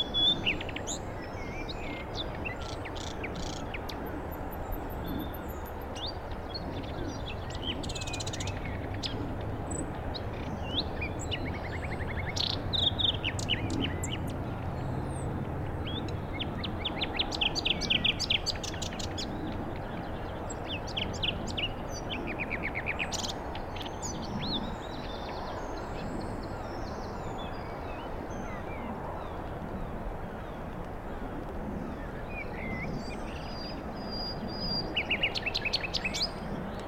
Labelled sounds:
Common Nightingale (Luscinia megarhynchos)
- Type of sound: song